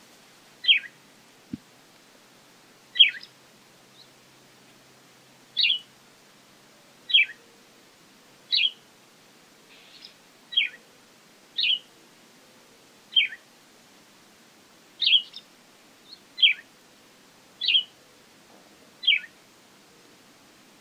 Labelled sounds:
Grey Vireo (Vireo vicinior)
- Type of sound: song
- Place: Soldiers Pass Rd., Utah County, Utah, United States
- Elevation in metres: 1500
- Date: 2015-06-19 08:00
- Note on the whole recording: Singing from top of Juniper